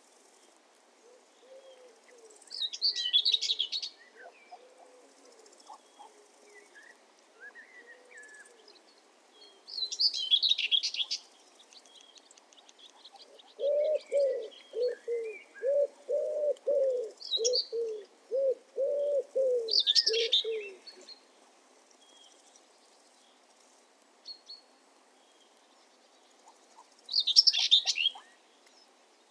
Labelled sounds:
Common Wood Pigeon (Columba palumbus)
- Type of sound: song